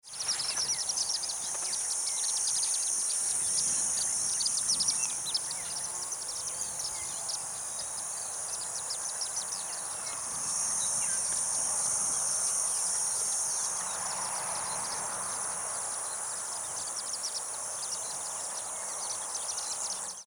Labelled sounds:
Sick's Swift (Chaetura meridionalis)
- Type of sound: flight call
- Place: Awala-Yalimapo, digue, French Guiana
- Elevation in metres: 2
- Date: 2010-08-07
- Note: first recordings ever made for French Guiana, where a very rare vagrant